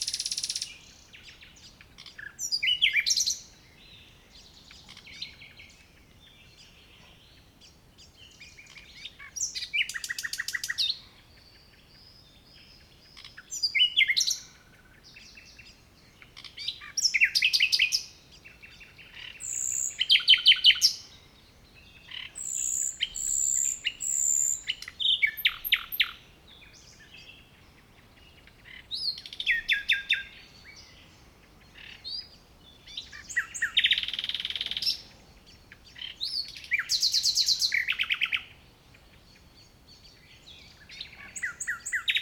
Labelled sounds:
Common Nightingale (Luscinia megarhynchos)
- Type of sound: song